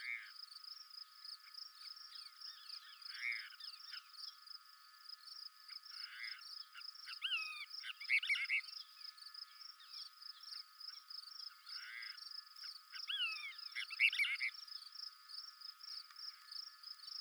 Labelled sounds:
Cassin's Kingbird (Tyrannus vociferans)